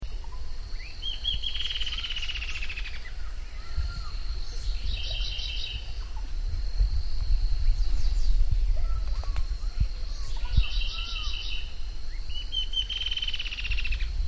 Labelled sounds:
Creamy-bellied Antwren (Herpsilochmus motacilloides)
- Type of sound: song
- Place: Villa Rica area, Pasco, Peru
- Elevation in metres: 1500
- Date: 2008-05-05 08:35